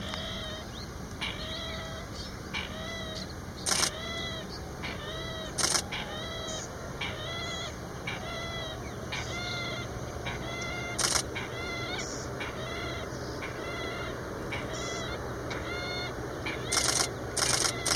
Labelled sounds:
Slaty-breasted Rail (Lewinia striata)
- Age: adult
- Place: Valsad, Valsad, Gujarat, India
- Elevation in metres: 20
- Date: 2022-02-13 08:30